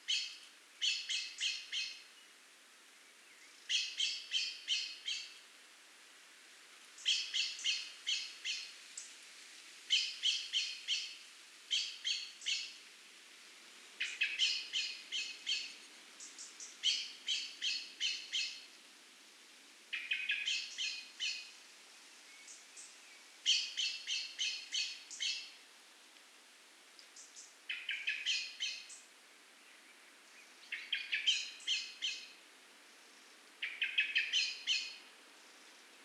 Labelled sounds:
Common Blackbird (Turdus merula)
- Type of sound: call